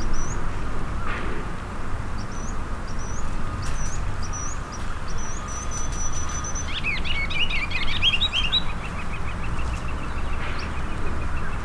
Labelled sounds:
Ruby-crowned Kinglet (Corthylio calendula)
- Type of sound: song